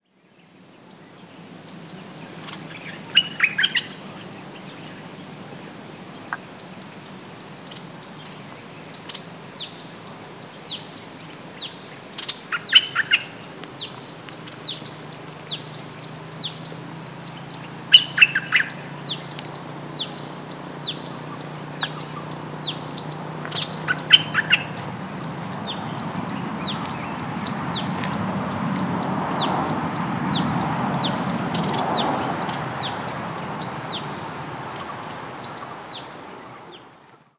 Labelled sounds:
Stripe-throated Bulbul (Pycnonotus finlaysoni)
- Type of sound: call, song
- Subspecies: eous
- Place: Koh Kong District, Koh Kong Province, Cambodia
- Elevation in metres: 280
- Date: 2018-02-08 10:00